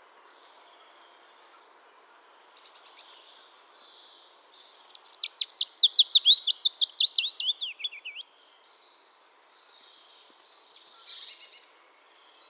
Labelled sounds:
Willow Warbler (Phylloscopus trochilus)
- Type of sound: song